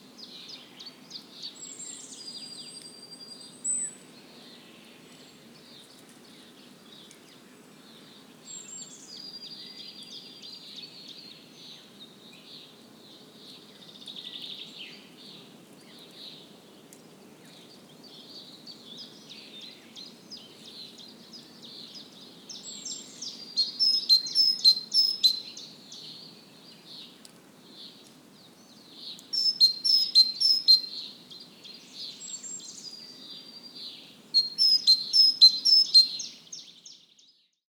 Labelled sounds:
Great Tit (Parus major)
- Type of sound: song